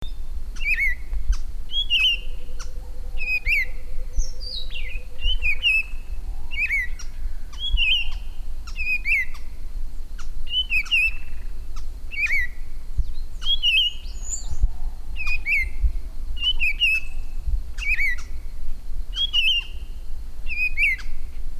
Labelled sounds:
Buff-throated Saltator (Saltator maximus)
- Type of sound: song
- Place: Distrito Metropolitano de Quito, Pichincha, Parroquia Nanegalito, Nueva Granada, Hacienda Los Yumbos, Ecuador
- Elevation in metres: 1600
- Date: 2020-08-14 07:40